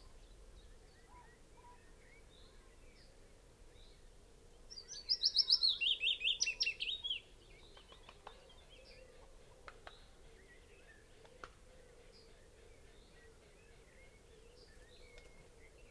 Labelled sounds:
Willow Warbler (Phylloscopus trochilus)
- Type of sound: song